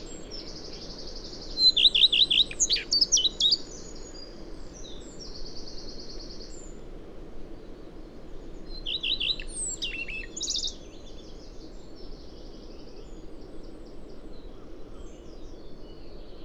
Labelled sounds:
Common Redstart (Phoenicurus phoenicurus)
- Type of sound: song